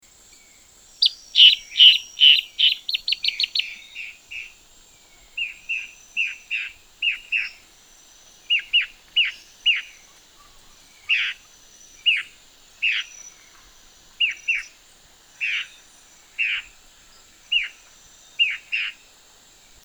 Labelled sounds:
Striated Antbird (Drymophila devillei)
- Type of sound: call, song
- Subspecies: devillei
- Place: El Para, east of Archidona, Napo, Ecuador
- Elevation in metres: 750
- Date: 2012-03-25 12:15
- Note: natural vocalization; song duet from a pair of birds, then calls from one or both of the pair, all from high in tall bamboo